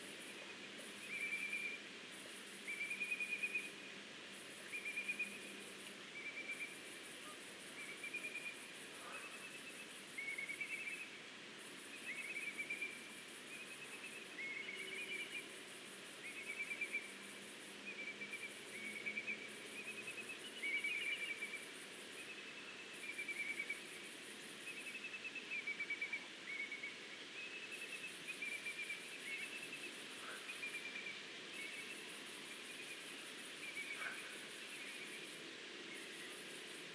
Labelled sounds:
Eurasian Whimbrel (Numenius phaeopus)
- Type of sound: nocturnal flight call